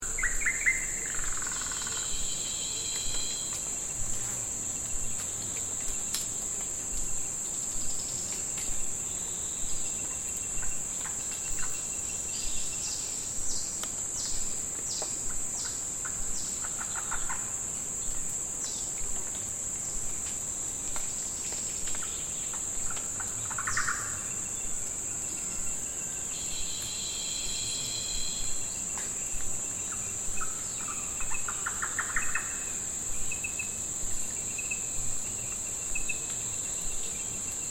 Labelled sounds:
Western Nicator (Nicator chloris)
- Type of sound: song
- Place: Lobeke National Park, trail to Gran Savana, third point, Cameroon
- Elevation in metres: 440
- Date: 2019-03-14 11:00
- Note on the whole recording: I heard another male in forest interior at understory. Which is different from the male in a previous recording, because distance between points was at least 500 meters. I guess the distance as 25 meters for my hears